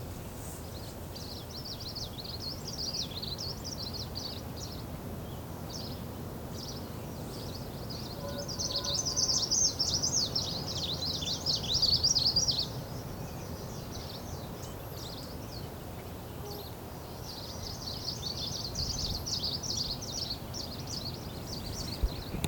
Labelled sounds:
Two-barred Warbler (Phylloscopus plumbeitarsus)
- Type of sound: call, song
- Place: 大宁水库及其东部永定河废弃河道, Beijing, China
- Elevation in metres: 45
- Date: 2022-05-21 06:09